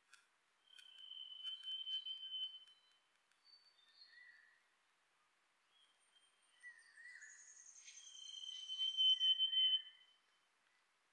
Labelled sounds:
Black-headed Sibia (Heterophasia desgodinsi)
- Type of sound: song